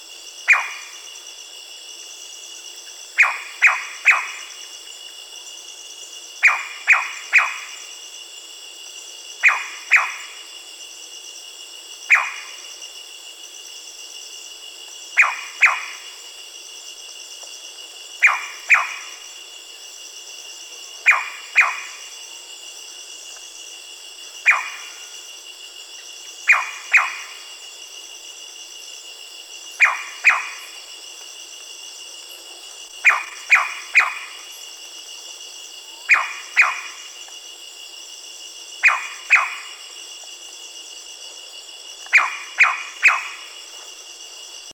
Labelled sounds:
Mees's Nightjar (Caprimulgus meesi)
- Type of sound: song